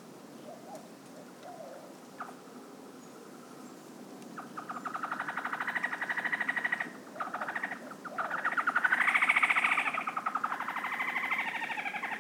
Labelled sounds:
Black-headed Trogon (Trogon melanocephalus)
- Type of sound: call